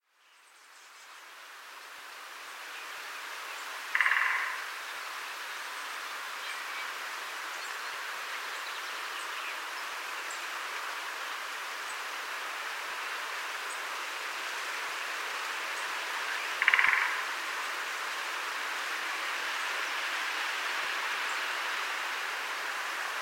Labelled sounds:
Great Spotted Woodpecker (Dendrocopos major)
- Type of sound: drumming
- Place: Le Sappey, France
- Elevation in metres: 1000
- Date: 2010-04-29